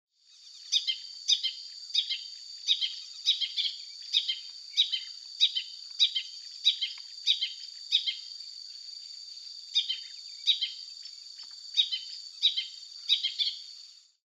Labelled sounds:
Trilling Cisticola (Cisticola woosnami)
- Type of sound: call
- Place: Arusha National Park, Arusha, Tanzania
- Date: 2019-11-08 06:30